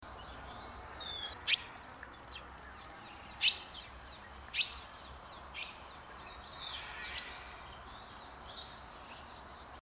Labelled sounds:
African Pied Wagtail (Motacilla aguimp)
- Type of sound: flight call
- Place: Kamfinsa Area, Copperbelt Province, Zambia
- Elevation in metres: 1200
- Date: 2023-12-18